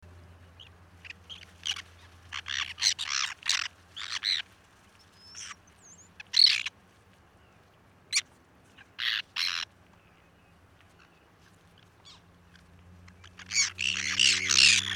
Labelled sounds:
Black Tern (Chlidonias niger)
- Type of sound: call
- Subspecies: surinamensis
- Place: Tule Lake National Wildlife Refuge, Siskiyou Co., California, United States
- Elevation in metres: 1200
- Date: 2013-07-18 07:30